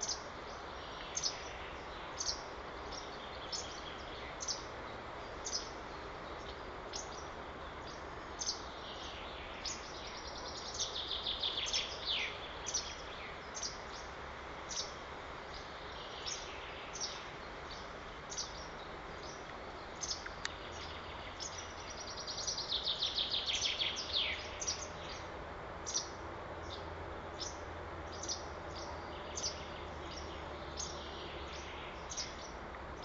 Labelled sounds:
White Wagtail (Motacilla alba)